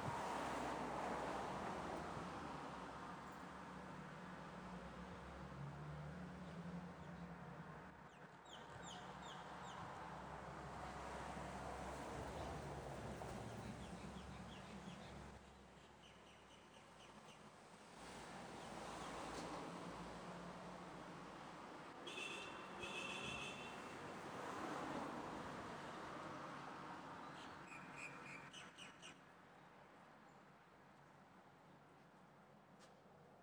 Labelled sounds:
Common Myna (Acridotheres tristis)
- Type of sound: song